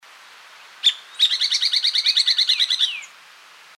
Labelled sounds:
White-spotted Woodpecker (Veniliornis spilogaster)
- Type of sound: song
- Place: Pedra Redonda, São Francisco Xavier, São José dos Campos, São Paulo, Brazil
- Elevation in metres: 1850
- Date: 2018-12-02 06:53
- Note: DCB 753-4k